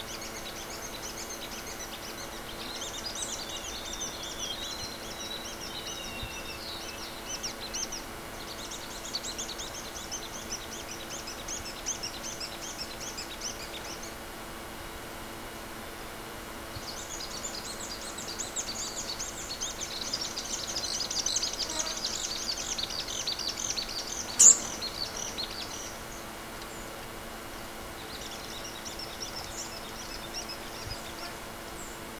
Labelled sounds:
Philippine Swiftlet (Aerodramus mearnsi)
- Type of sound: call